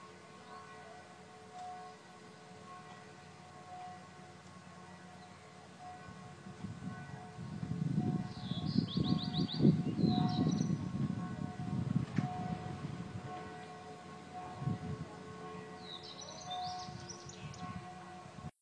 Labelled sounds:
Common Redstart (Phoenicurus phoenicurus)